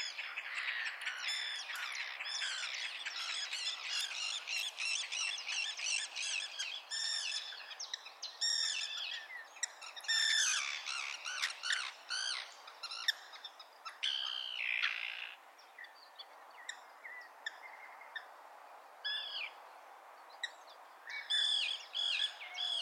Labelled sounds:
Common Tern (Sterna hirundo)
- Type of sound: call